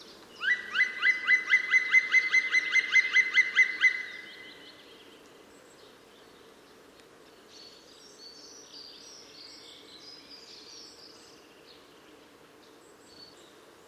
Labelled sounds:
Black Woodpecker (Dryocopus martius)